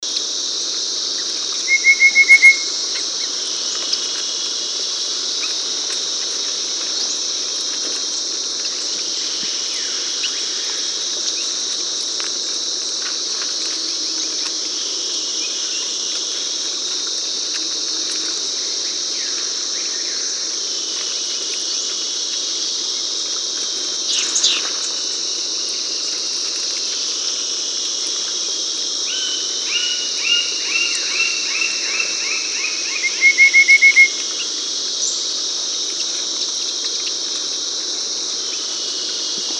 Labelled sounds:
Rufous-capped Babbler (Cyanoderma ruficeps)
- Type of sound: song
- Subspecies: ruficeps
- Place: Yongkala side-valley, Bhutan
- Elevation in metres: 1500
- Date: 2019-11-14 07:26